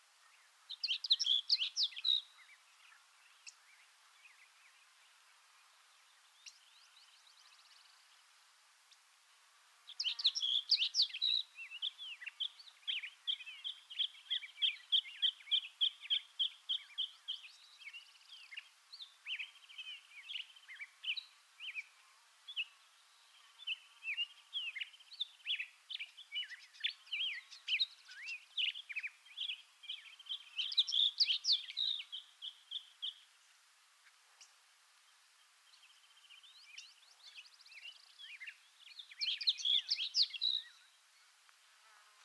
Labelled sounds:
Bell's Sparrow (Artemisiospiza belli)
- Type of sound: song